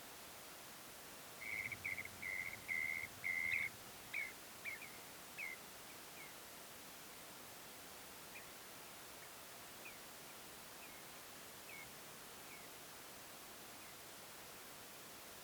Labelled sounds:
Eurasian Dotterel (Charadrius morinellus)
- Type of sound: flight call, nocturnal flight call
- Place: Ghisoni, Corse-du-Sud, Corse, France
- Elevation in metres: 2300
- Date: 2020-09-06 03:00